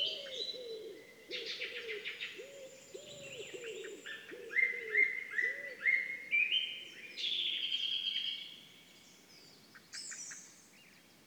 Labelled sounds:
Song Thrush (Turdus philomelos)
- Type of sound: song